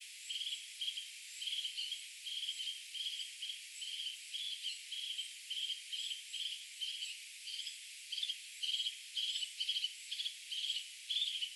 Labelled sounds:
European Crested Tit (Lophophanes cristatus)
- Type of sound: alarm call
- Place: Siebentischwald, Augsburg, Bavarian Swabia, Bavaria, Germany
- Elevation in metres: 500
- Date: 2015-01-05 16:00